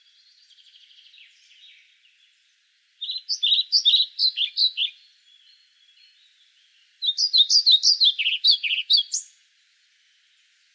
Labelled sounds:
European Pied Flycatcher (Ficedula hypoleuca)
- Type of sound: song